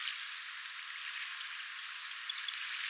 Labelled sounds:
Common Sandpiper (Actitis hypoleucos)
- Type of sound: call
- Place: Baikal Ringing Station, Tankhoy, Irkutsk, Russian Federation
- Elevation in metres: 440
- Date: 2018-05-23 16:30